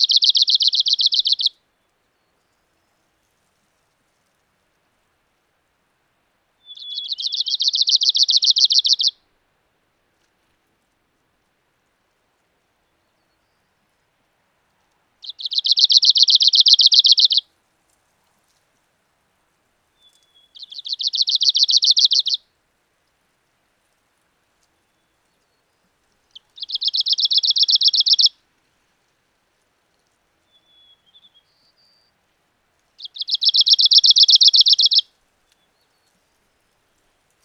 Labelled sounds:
Arctic Warbler (Phylloscopus borealis)